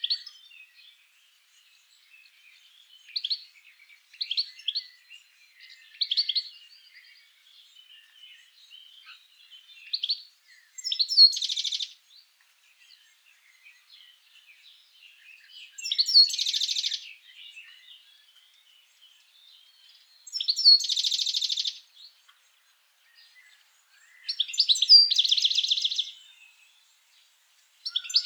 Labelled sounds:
European Goldfinch (Carduelis carduelis)
- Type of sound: song